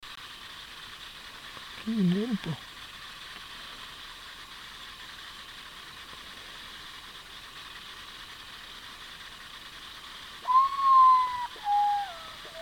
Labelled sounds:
Common Potoo (Nyctibius griseus)
- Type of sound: song
- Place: Pão de Açúcar, Alagoas, Brazil
- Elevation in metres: 90
- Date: 2013-01-18 20:00
- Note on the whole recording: Em um momento muito emocionante